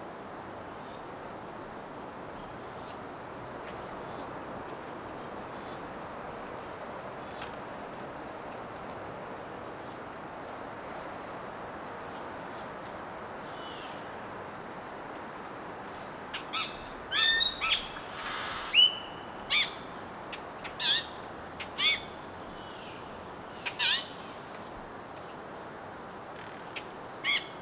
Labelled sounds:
Austral Blackbird (Curaeus curaeus)
- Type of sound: call